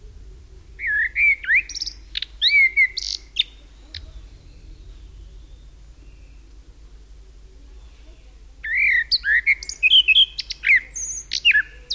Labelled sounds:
Sichuan Thrush (Zoothera griseiceps)
- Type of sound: song